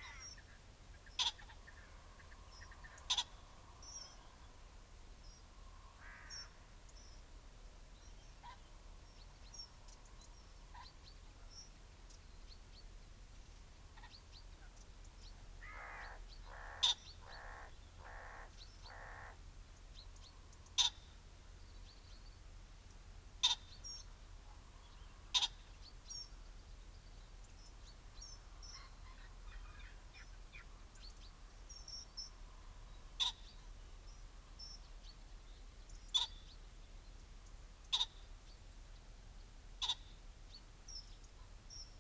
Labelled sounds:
Carrion Crow (Corvus corone)